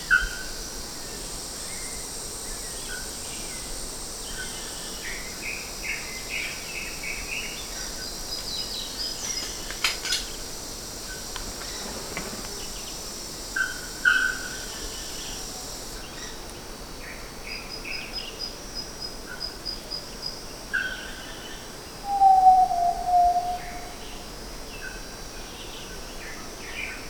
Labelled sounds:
Yellow-legged Tinamou (Crypturellus noctivagus)
- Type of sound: song